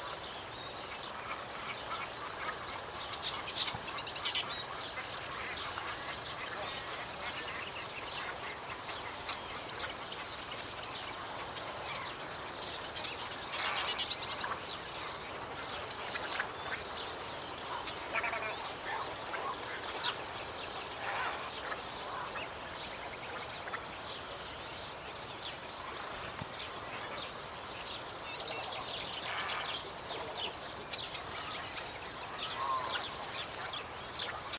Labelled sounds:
Western Olivaceous Warbler (Iduna opaca)